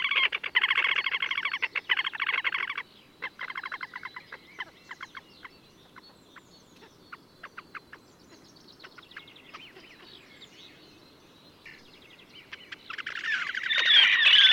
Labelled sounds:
Horned Grebe (Podiceps auritus)
- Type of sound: call